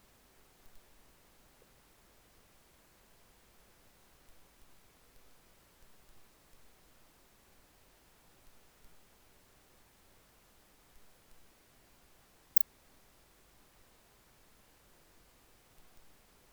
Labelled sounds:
Poecilimon martinae
- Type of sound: calling song